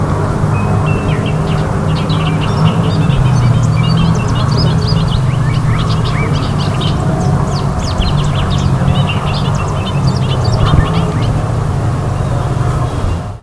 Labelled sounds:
Bobolink (Dolichonyx oryzivorus)
- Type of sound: song
- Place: Notre-Dame-de-l'Île-Perrot, Vaudreuil-Soulanges Regional County Municipality, Quebec, Canada
- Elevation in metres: 20
- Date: 2013-05-03 18:10
- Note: BOBO perching atop a tree next to field. Track amplified